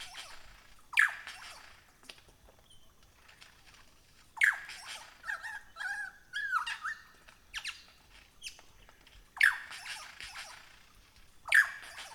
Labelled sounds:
Superb Lyrebird (Menura novaehollandiae)